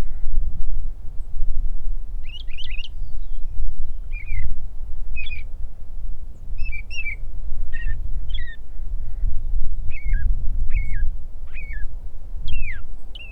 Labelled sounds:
Northern Mockingbird (Mimus polyglottos)
- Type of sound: song